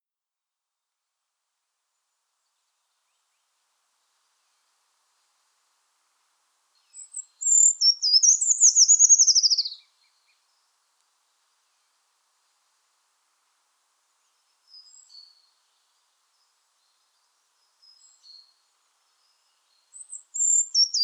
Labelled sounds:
Eurasian Treecreeper (Certhia familiaris)
- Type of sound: call, song
- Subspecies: macrodactyla
- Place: Rozendaal, Rozendaal, Gelderland, Netherlands
- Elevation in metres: 80
- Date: 2019-02-17 11:35